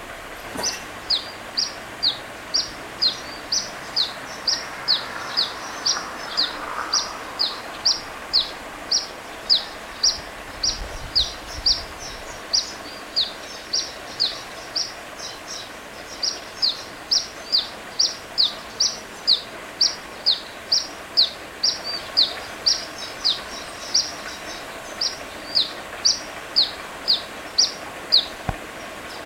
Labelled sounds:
Brown-throated Sunbird (Anthreptes malacensis)
- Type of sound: song